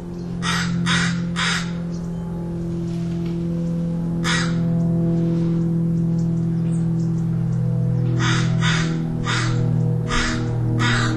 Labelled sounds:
American Crow (Corvus brachyrhynchos)
- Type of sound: call